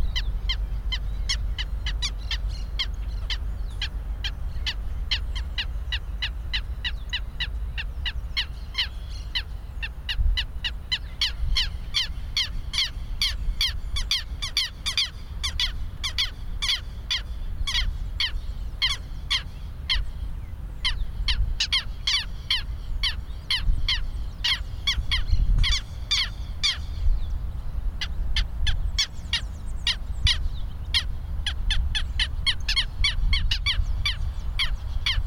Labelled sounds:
Southern Lapwing (Vanellus chilensis)
- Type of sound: song